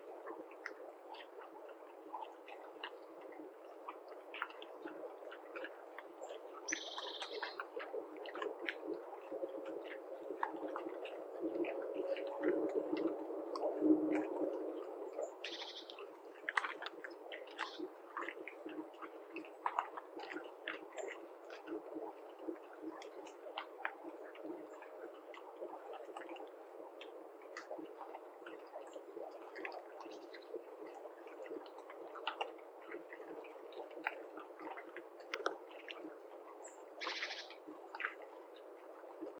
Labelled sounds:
Great Tit (Parus major)
- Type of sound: call